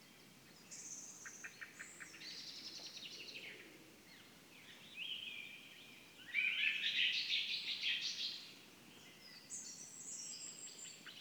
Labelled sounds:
Song Thrush (Turdus philomelos)
- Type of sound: song